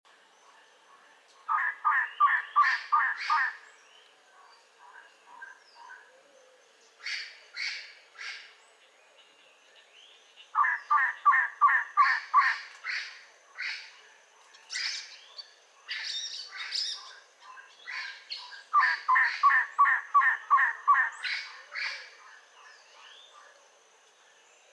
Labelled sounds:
Elegant Trogon (Trogon elegans)
- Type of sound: song
- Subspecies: ambiguus
- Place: Tecuitata (pueblo), Nayarit, Mexico
- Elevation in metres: 500
- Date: 2019-04-28 07:20
- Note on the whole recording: another countersinging in the background; interval shortened at 2:07, after which seen (an adult male), about 12 m up